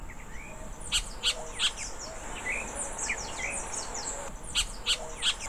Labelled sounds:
Yellow Oriole (Icterus nigrogularis)
- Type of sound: call
- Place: Tacarigua dam, Falcon, Venezuela
- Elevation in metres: 0
- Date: 1996-11-17 16:00
- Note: ID certainty 100%. (Archiv. tape 47 side B track 4 seq. A)